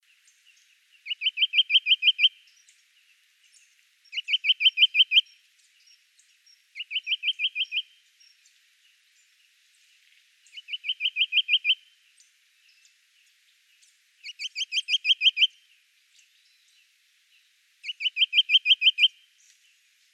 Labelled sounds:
Flat-billed Vireo (Vireo nanus)
- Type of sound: song
- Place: Rabo de Gato, Independencia, Dominican Republic
- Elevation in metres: 400
- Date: 2016-03-15 08:00